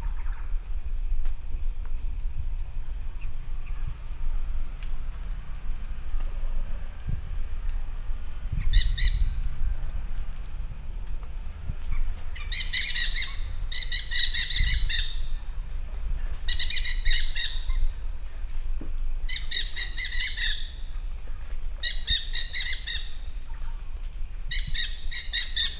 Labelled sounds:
Dusky-headed Parakeet (Aratinga weddellii)